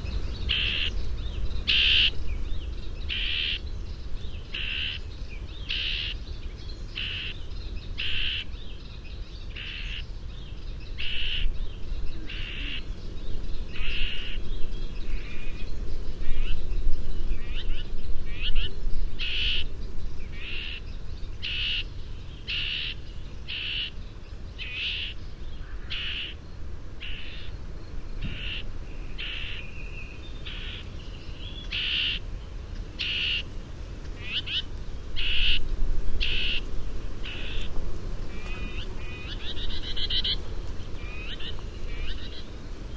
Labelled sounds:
Common Whitethroat (Curruca communis)
- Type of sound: alarm call